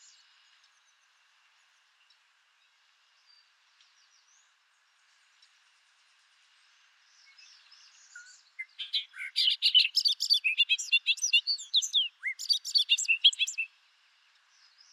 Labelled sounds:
Bobolink (Dolichonyx oryzivorus)
- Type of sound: song